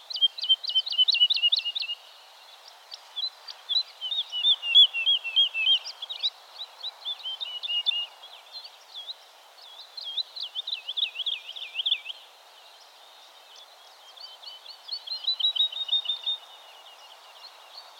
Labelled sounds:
Woodlark (Lullula arborea)
- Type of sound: song